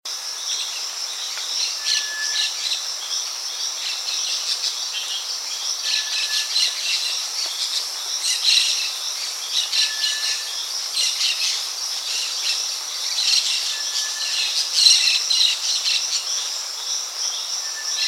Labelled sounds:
Tui Parakeet (Brotogeris sanctithomae)
- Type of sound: call
- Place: Noaya, Madre de Dios, Peru
- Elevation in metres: 280
- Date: 2005-11-20 15:00